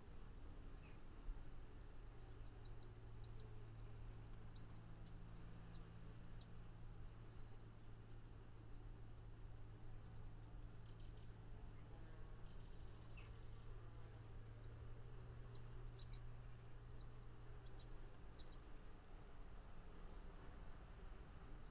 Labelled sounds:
Eurasian Wren (Troglodytes troglodytes)
- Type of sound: subsong